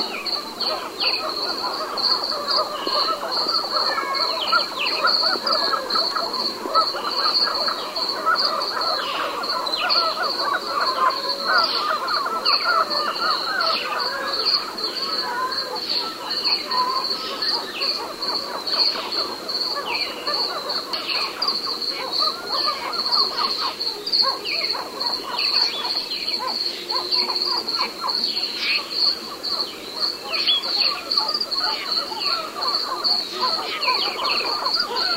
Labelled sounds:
Arabian Partridge (Alectoris melanocephala)